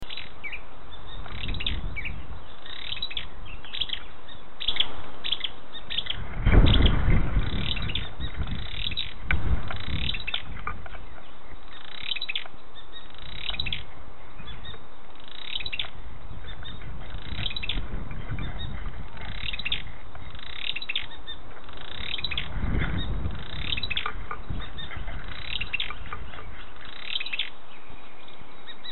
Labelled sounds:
Tawny-crowned Pygmy Tyrant (Euscarthmus meloryphus)
- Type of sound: call, song
- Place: La Vela De Coro (near Tatarata), Colina, Falcón, Venezuela
- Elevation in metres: 40
- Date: 2019-01-05 10:00
- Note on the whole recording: Muy activo, responde al playback